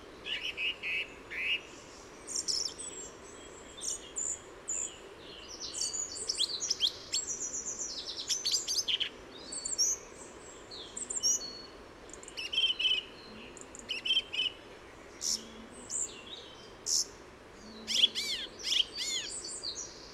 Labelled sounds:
Song Thrush (Turdus philomelos)
- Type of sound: Song at dusk